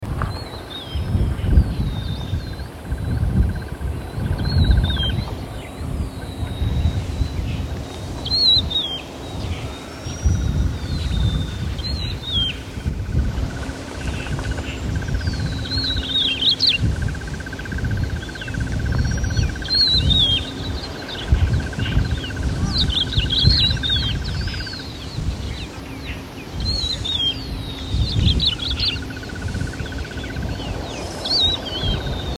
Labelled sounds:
Rufous-naped Lark (Mirafra africana)
- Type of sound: call
- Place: Pietersburg (Polokwane) Game Preserve, Limpopo, South Africa
- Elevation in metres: 1315
- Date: 2003-10-12